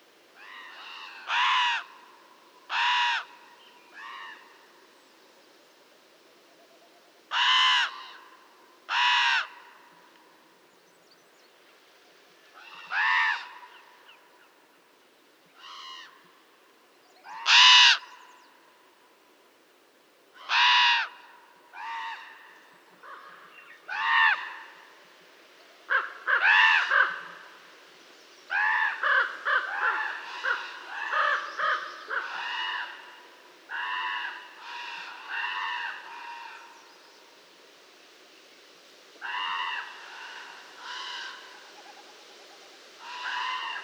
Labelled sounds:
Northern Raven (Corvus corax)
- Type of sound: call